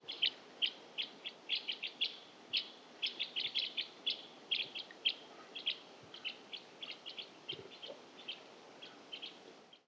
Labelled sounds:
Red Crossbill (Loxia curvirostra)
- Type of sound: flight call
- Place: Bäcksjön, Umeå, Västerbottens län, Sweden
- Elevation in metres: 70
- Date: 2021-10-24 08:00